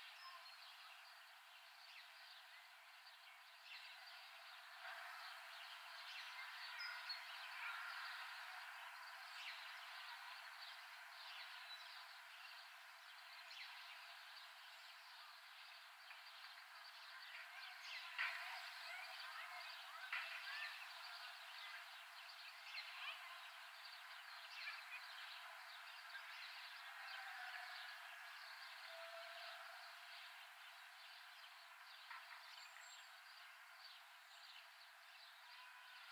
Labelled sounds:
House Sparrow (Passer domesticus)
- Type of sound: song